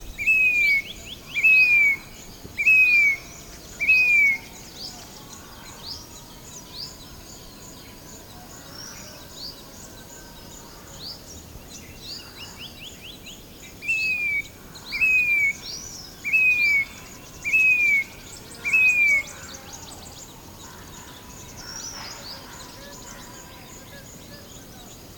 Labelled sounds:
Grey-bellied Cuckoo (Cacomantis passerinus)
- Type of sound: call, song
- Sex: male
- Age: adult
- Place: Bhupal housing Colony, Tirupati, Chittoor, Andhra Pradesh, India
- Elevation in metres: 130
- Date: 2020-07-02 13:00